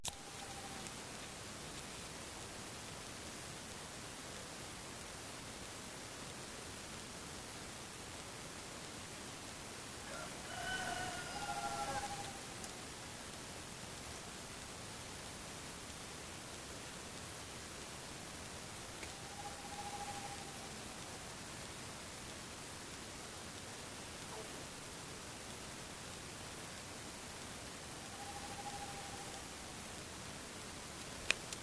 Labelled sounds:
Tawny Owl (Strix aluco)
- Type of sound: subsong
- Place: Gmina Konstancin-Jeziorna (near Gassy), powiat piaseczyński, Mazowieckie, Poland
- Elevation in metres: 90
- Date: 2016-09-05 05:30